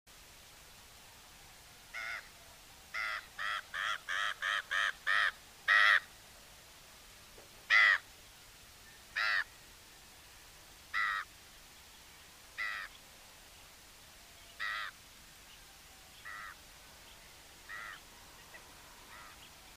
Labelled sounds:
Slender-billed Gull (Chroicocephalus genei)
- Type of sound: call
- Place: salinas de bonanza, sanlúcar de barrameda, cádiz, andalucía, Spain
- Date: 2016-08-07